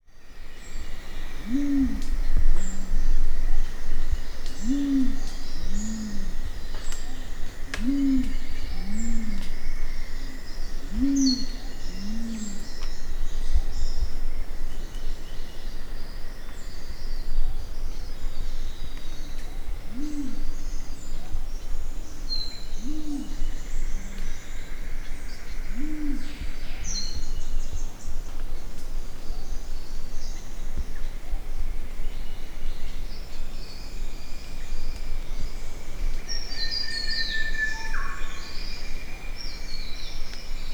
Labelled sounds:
White-headed Pigeon (Columba leucomela)
- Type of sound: song
- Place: Lamington National Park (near O'reilly), Queensland, Australia
- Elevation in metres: 900
- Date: 2012-12-20 08:00